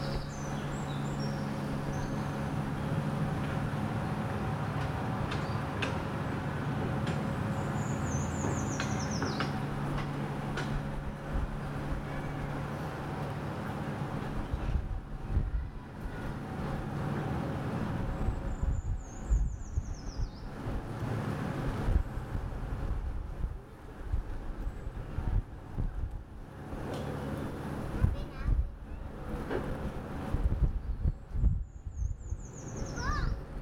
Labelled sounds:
Eurasian Treecreeper (Certhia familiaris)
- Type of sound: song
- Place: Cork, Cork City, County Cork, Ireland
- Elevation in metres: 0
- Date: 2017-03-27 14:00